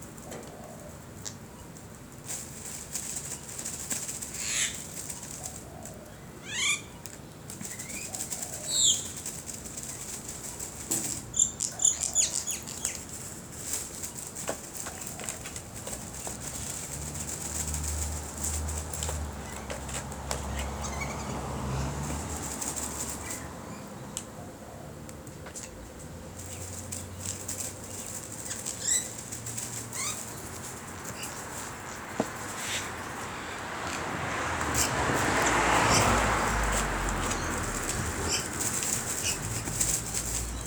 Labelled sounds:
Australian White Ibis (Threskiornis molucca)
- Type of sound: call